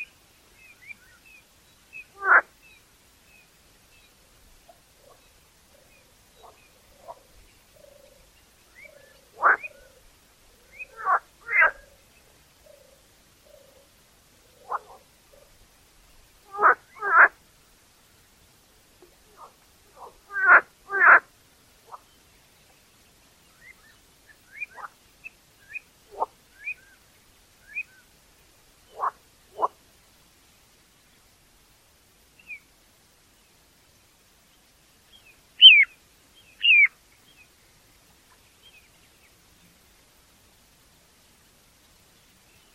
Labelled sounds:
Little Ringed Plover (Charadrius dubius)